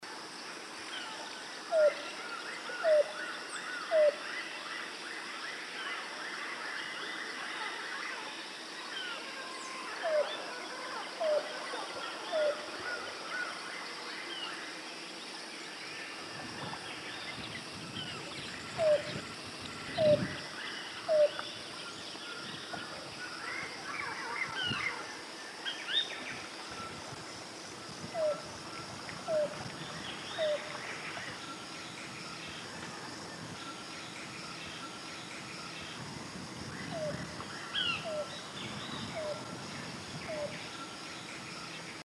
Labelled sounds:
Amazonian Antpitta (Hylopezus berlepschi)
- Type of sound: song
- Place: Rio Chandless, Parque Estadual Chandless, Manoel Urbano, Acre, Brazil
- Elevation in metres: 190
- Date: 2008-02-19 8:00